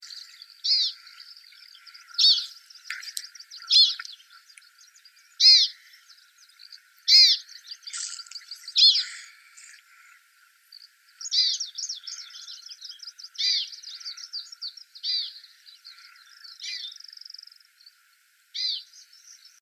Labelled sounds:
Dark-breasted Rosefinch (Procarduelis nipalensis)
- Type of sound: call
- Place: Balang Shan, Wolong, Sichuan, China
- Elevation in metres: 3600
- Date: 2023-06-17 08:26